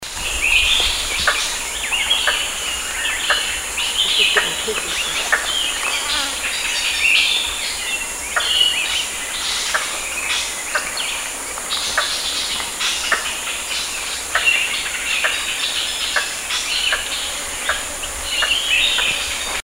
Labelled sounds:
Blue-bearded Bee-eater (Nyctyornis athertoni)
- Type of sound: call
- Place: Kaeng Krachan National Park, Ban Krang, KM 15-18, Phetchaburi, Thailand
- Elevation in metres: 350
- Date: 2012-01-24
- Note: Calling from high up in the canopy